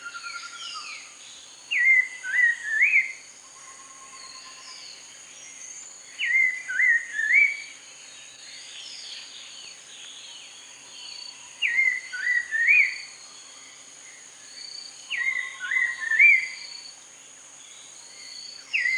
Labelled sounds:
Abbott's Babbler (Malacocincla abbotti)
- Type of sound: song